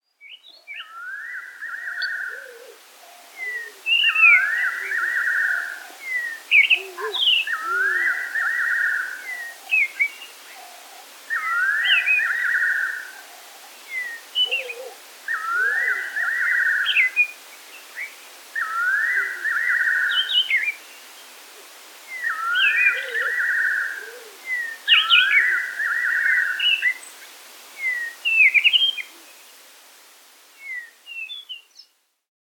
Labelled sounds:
Fiery-necked Nightjar (Caprimulgus pectoralis)
- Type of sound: song
- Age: adult
- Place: JB Marks Local Municipality (near Buffelsvallei), Southern DC, North West, South Africa
- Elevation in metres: 1500
- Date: 2021-09-01 05:30
- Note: Calling from hillside among thorn trees